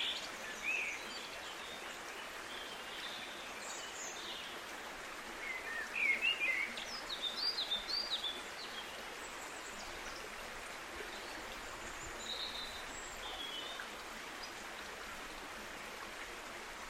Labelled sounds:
European Pied Flycatcher (Ficedula hypoleuca)
- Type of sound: song